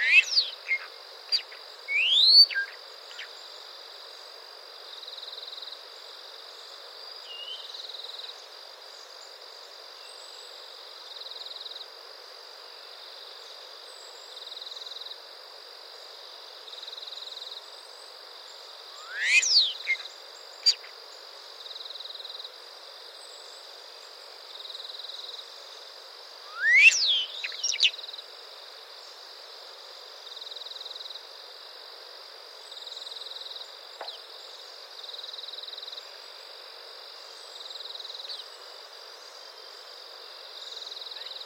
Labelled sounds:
Apo Myna (Goodfellowia miranda)
- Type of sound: call